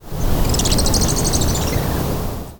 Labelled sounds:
Buff-winged Cinclodes (Cinclodes fuscus)
- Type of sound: call, drumming, trill
- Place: Tranque La Cadellada, Batuco, Región Metropolitana, Chile
- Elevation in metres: 500
- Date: 2019-06-23 11:30